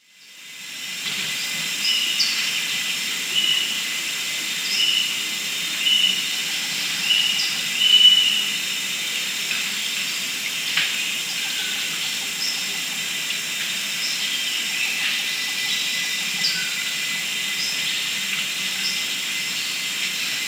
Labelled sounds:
Wallace's Hawk-Eagle (Nisaetus nanus)
- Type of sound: song
- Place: Trail to Krung Ching Waterfall, Khao Luang National Park, Thailand
- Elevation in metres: 300
- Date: 2016-04-20 08:00
- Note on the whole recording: Distant calls from a bird. Heard calling on and off for over an hour like this